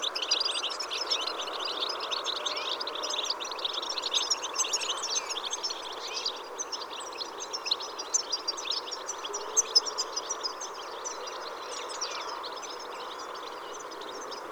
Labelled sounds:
European Goldfinch (Carduelis carduelis)
- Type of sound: flight call
- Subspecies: carduelis
- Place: Werbeliner See, Sachsen, Germany
- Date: 2014-03-28